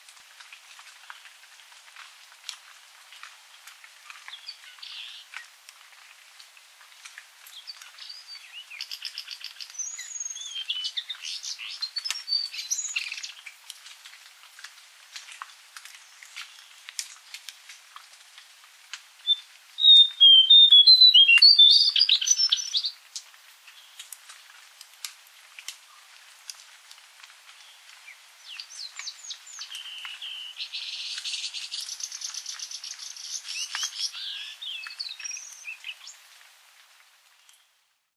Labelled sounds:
Lesser Shortwing (Brachypteryx leucophris)
- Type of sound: call, song, subsong
- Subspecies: wrayi
- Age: adult
- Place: Bukit Fraser, Raub, Pahang, Malaysia
- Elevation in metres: 1300
- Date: 2013-07-22 09:00